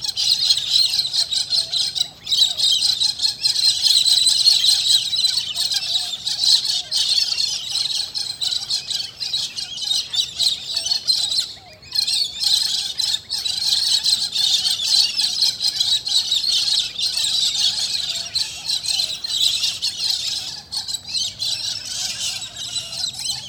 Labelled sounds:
Galah (Eolophus roseicapilla)
- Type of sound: call